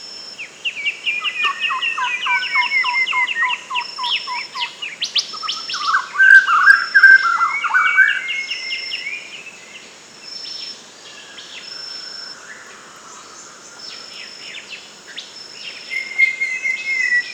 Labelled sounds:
White-crowned Shama (Copsychus stricklandii)
- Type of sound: song